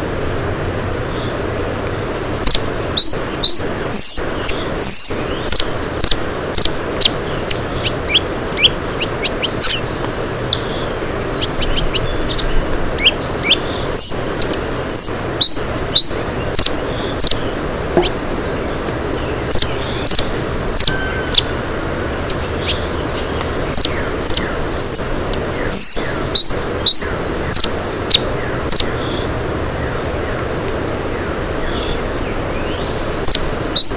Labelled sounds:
Scaly-breasted Hummingbird (Phaeochroa cuvierii)
- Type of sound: song